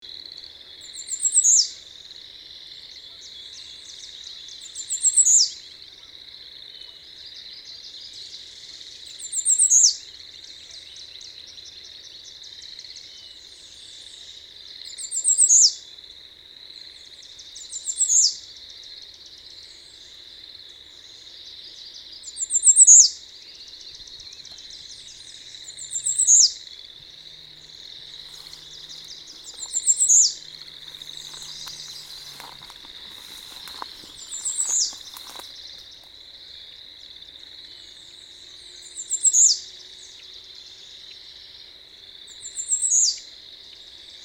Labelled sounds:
American Redstart (Setophaga ruticilla)
- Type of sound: song
- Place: Murphy-Hanrehan Park Reserve, Dakota, Minnesota, United States
- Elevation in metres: 300
- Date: 2014-05-25 06:50
- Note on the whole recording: An immature male redstart, with just a few black feathers replaced on face and throat. Singing from small wooded grove in the middle of prairie. Recorded with parabolic reflector and Sony PCM-M10